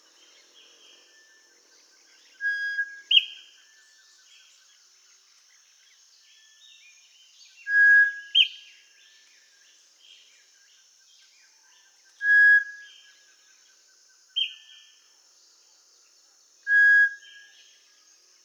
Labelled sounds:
Cinereous Tinamou (Crypturellus cinereus)
- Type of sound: song